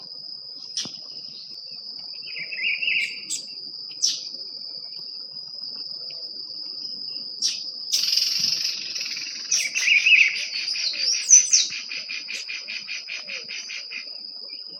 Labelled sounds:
Rufous Gnateater (Conopophaga lineata)
- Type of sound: call
- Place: Anhembi, São Paulo, Brazil
- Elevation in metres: 550
- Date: 2019-05-12 09:30